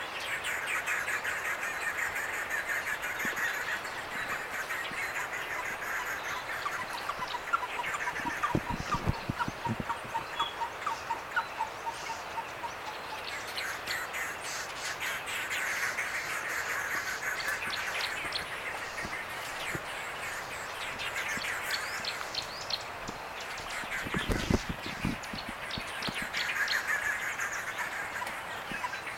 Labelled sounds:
Black-billed Barbet (Lybius guifsobalito)
- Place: Awash Falls, Awash National Park, Ethiopia
- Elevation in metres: 950
- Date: 2019-10-22 08:00
- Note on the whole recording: Recorded at Awash Falls using my ZOOM H5 Handy recorder. High Pass Filter applied with Audacity Bird sitting in the top of a tree